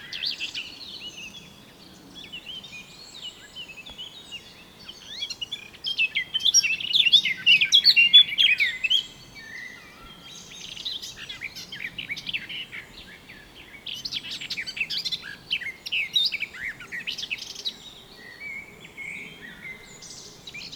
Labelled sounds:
Garden Warbler (Sylvia borin)
- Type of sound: song